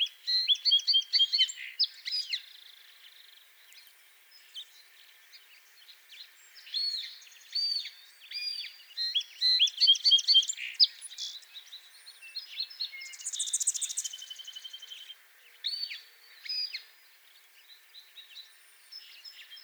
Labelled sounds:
Northern Harrier (Circus hudsonius)
- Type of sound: call